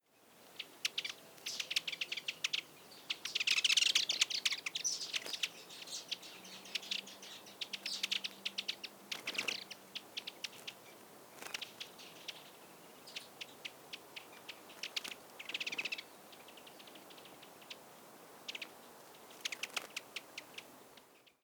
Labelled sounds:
Reunion Olive White-eye (Zosterops olivaceus)
- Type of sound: call
- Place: Cilaos, Reunion Island, France
- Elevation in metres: 2200
- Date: 2017-09-29 15:35